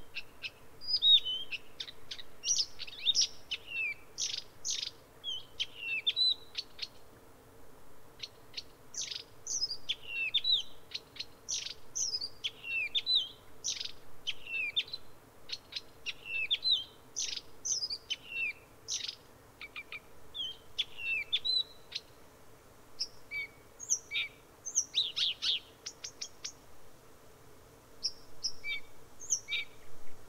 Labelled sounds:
Blyth's Reed Warbler (Acrocephalus dumetorum)